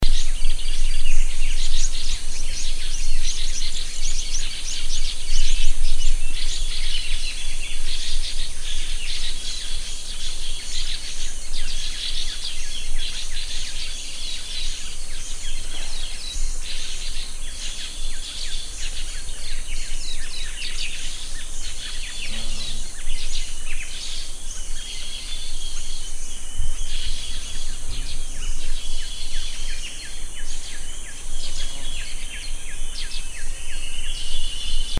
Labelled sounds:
Sultan Tit (Melanochlora sultanea)
- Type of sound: call
- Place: Digboi Oilfields, Assam, India
- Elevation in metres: 220
- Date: 2011-04-09